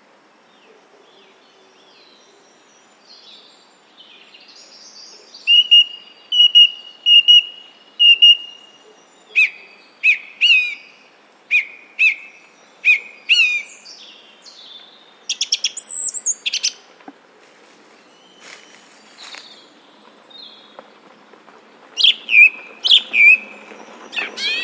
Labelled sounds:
Song Thrush (Turdus philomelos)
- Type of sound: song